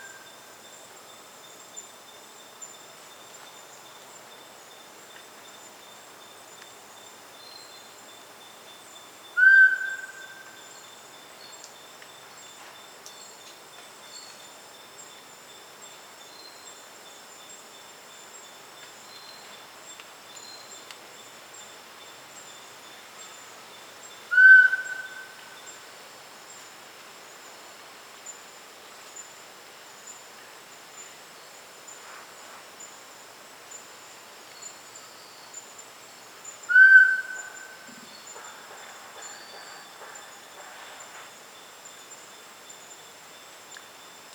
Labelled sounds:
Sulawesi Scops Owl (Otus manadensis)
- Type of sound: song